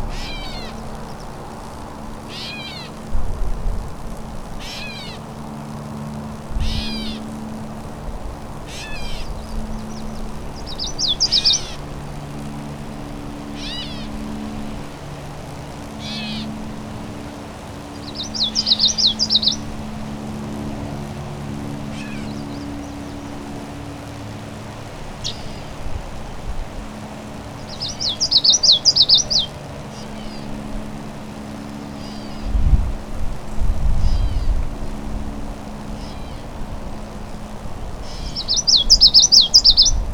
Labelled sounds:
Common Yellowthroat (Geothlypis trichas)
- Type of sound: song